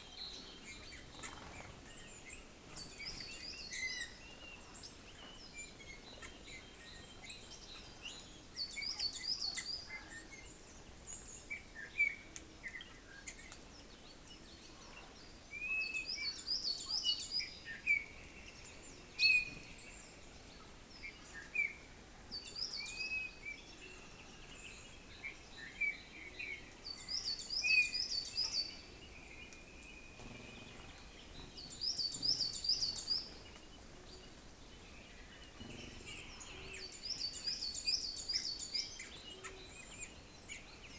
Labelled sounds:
Eurasian Bullfinch (Pyrrhula pyrrhula)